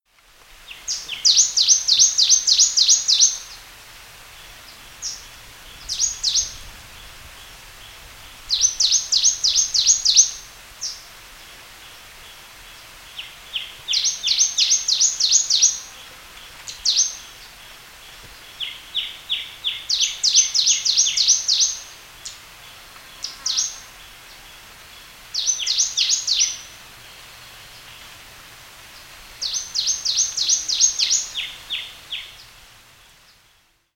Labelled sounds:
Rufescent Prinia (Prinia rufescens)
- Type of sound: call
- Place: Sabsadao Station, Thablan National Park, Thailand
- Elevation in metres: 280
- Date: 2015-11-21 09:00
- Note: Different individual from XC294140